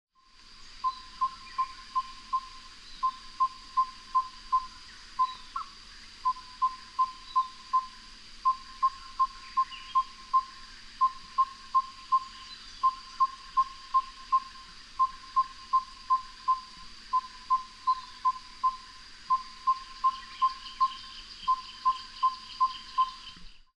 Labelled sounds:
Yellow-rumped Tinkerbird (Pogoniulus bilineatus)
- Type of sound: song
- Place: Buhoma, Bwindi Impenetrable Forest, Uganda
- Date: 2022-06-25 09:00